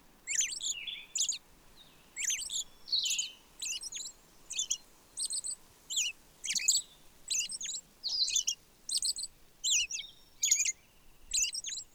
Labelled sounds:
American Robin (Turdus migratorius)
- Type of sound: song